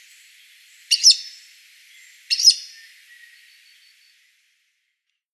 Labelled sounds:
Pale-mandibled Aracari (Pteroglossus erythropygius)
- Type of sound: call
- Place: Mindo, Pichincha, Ecuador
- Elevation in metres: 1200
- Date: 2015-02-03 09:00